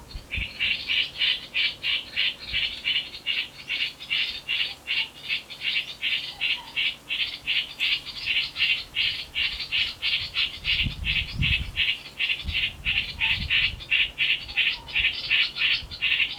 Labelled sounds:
Streak-eared Bulbul (Pycnonotus conradi)
- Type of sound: alarm call, call
- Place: Ko Kret (near Tambon Ko Kret), Amphoe Pak Kret, Chang Wat Nonthaburi, Thailand
- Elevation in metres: 0
- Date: 2023-12-08 12:35